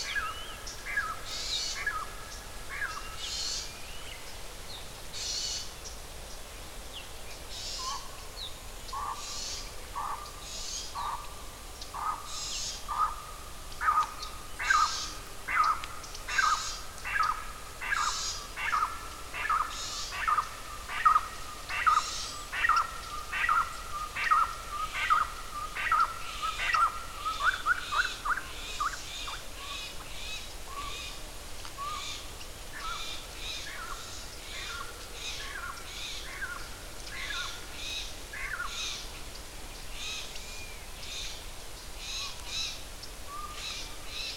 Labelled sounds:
Long-tailed Wood Partridge (Dendrortyx macroura)
- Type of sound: song